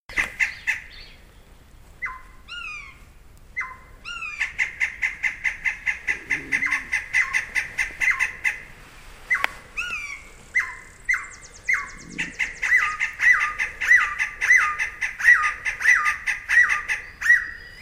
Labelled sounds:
Giant Laughingthrush (Ianthocincla maxima)
- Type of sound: song
- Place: Aba Zangzuqiangzuzizhizhou, Sichuan Sheng, China
- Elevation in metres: 3200
- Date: 2015-04-25 09:00